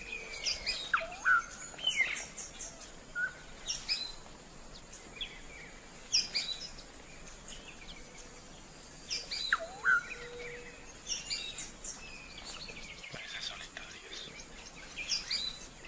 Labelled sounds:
Sooty-fronted Spinetail (Synallaxis frontalis)
- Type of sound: song
- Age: adult
- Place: Reserva Otamendi, Campana, Provincia de Buenos Aires, Argentina
- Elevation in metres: 20
- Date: 2001-12-16 16:30
- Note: Songs and calls of one spinetail. It was following a mixed flock among shrubs and small trees